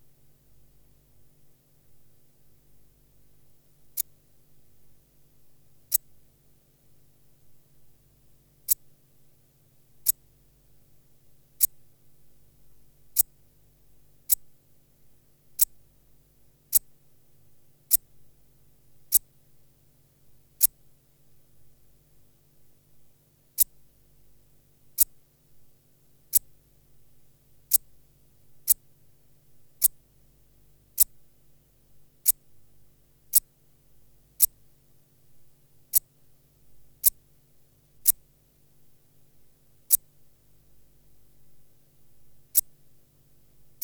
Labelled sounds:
Epirus Marbled Bush-cricket (Eupholidoptera epirotica)
- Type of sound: calling song
- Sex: male
- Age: adult
- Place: Aitolia-Akarnania (Central Greece), below Thirion (20° 58' E, 38° 52' N), coll. K.-G. Heller, M. Heller, M. Volleth, location: loc_HEL03017, Greece
- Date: 2003-08-17
- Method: studio recording
- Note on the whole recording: original filename: EUEP0305.wav